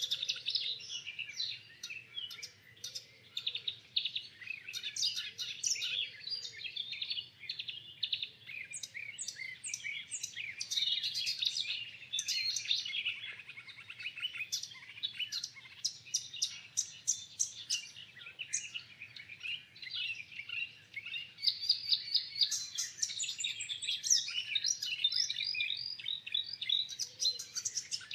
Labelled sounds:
Marsh Warbler (Acrocephalus palustris)
- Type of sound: song